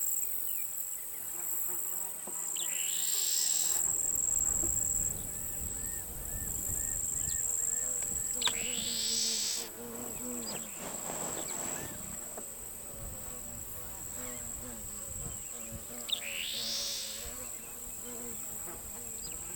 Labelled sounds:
Seaside Sparrow (Ammospiza maritima)
- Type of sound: song
- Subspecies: fisheri
- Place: Brazoria National Wildlife Refuge, Texas, USA - Salt Lake Boat Ramp Rd, United States
- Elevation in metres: 1
- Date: 2012-06-07 12:20
- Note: misc bugs, terns calling in background